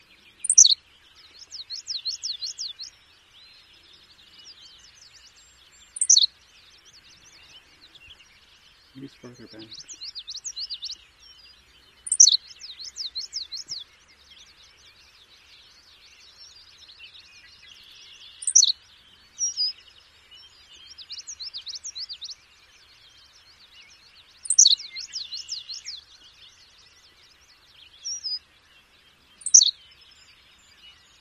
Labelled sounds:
Henslow's Sparrow (Centronyx henslowii)
- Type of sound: song
- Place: Miami Whitewater Forest Park wetlands, Crosby Township (near Harrison), Hamilton County, Ohio, United States
- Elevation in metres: 180
- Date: 2005-05-05 12:26
- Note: Filtering: Bass roll-off from ca. 800 Hz Habitat: Wet field with some taller grasses and shrubs. Bird perched on 1 m. tall grass Plumage: Adult by season